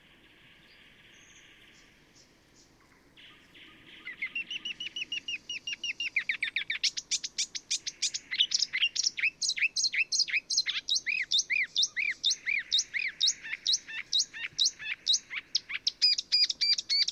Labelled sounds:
Marsh Warbler (Acrocephalus palustris)
- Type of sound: Song
- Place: Sandemar, Sweden
- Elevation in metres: 15
- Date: 2012-05-22
- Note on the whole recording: Recorded at close range at night, a quite incredible mimic